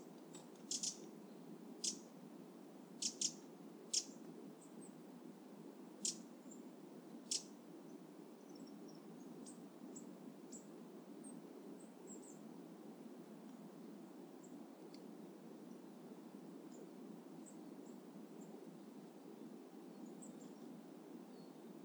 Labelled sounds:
Marsh Tit (Poecile palustris)
- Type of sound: call